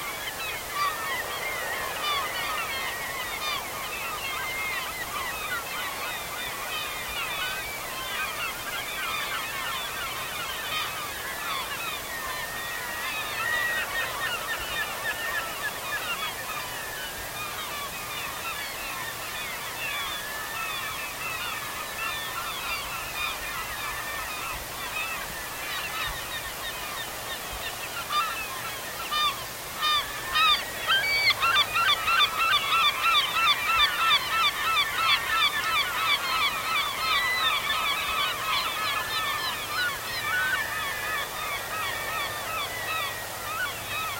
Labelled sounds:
American Herring Gull (Larus smithsonianus)
- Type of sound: call